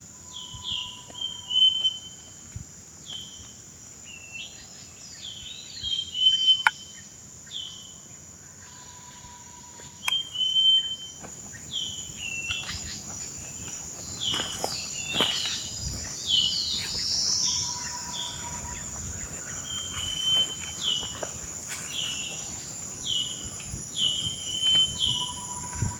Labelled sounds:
Rufous-winged Philentoma (Philentoma pyrhoptera)
- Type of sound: song
- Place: Rainforest Discovery Center, Sepilok, Sabah, Borneo, Malaysia
- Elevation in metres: 20
- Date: 2009-07-14 07:22